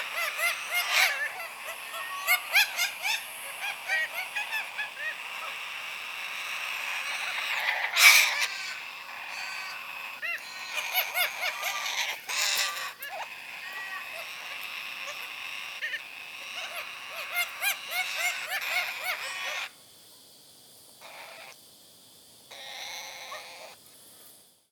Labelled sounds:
Long-billed Corella (Cacatua tenuirostris)
- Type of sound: begging call, call
- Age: juvenile
- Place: Centennial Park, New South Wales, Australia
- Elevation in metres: 40
- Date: 2018-12-29 09:00
- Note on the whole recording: Begging calls from two juveniles being fed by adults. Occasional adult calls